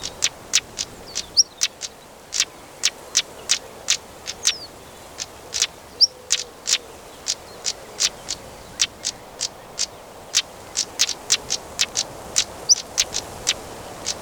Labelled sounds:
European Stonechat (Saxicola rubicola)